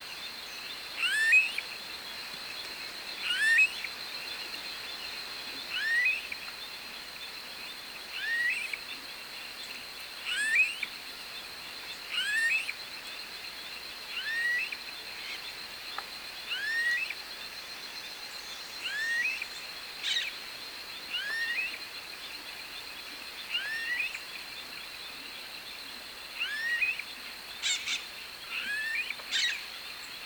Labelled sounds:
Smooth-billed Ani (Crotophaga ani)
- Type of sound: song
- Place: Parque Regional Barbas-Bremen, Filandia, Quindio. Sector Barbas, Colombia
- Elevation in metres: 1900
- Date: 2007-12-18 06:30
- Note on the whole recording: Ref: OHM16A 0337